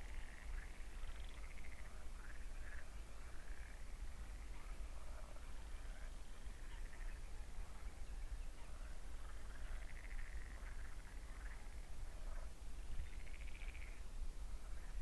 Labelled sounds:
Baillon's Crake (Zapornia pusilla)